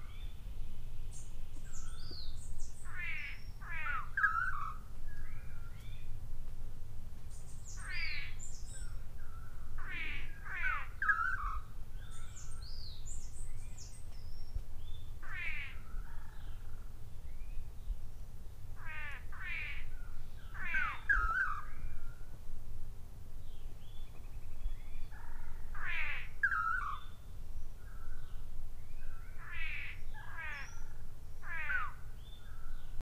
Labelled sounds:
Lance-tailed Manakin (Chiroxiphia lanceolata)
- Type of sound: song